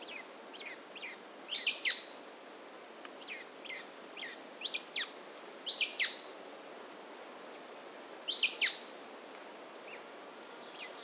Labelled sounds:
Sulphur-bellied Flycatcher (Myiodynastes luteiventris)
- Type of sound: call